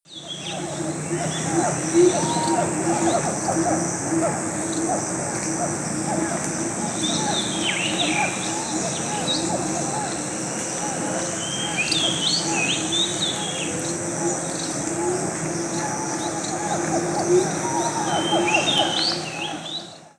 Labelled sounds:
White-rumped Munia (Lonchura striata)
- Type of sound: call
- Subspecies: subsquamicollis
- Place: Bukit Fraser, Raub, Pahang, Malaysia
- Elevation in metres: 1200
- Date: 2014-12-24 10:00
- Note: Note song of Oriental Magpie Robin in foreground